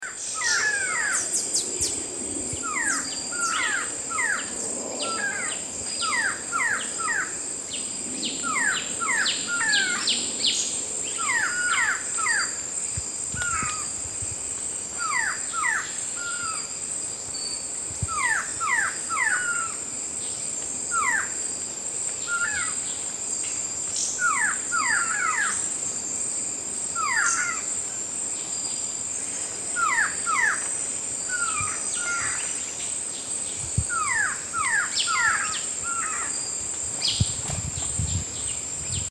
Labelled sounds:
Amazonian Antshrike (Thamnophilus amazonicus)
- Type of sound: call
- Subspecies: divaricatus
- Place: Angoulème, Mana, French Guiana
- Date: 2010-02-03 17:00
- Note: call of a pair, after playback